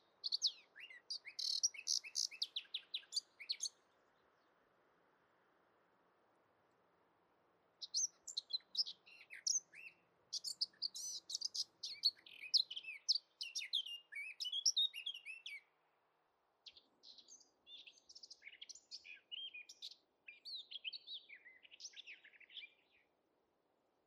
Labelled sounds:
Eurasian Blackcap (Sylvia atricapilla)
- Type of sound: song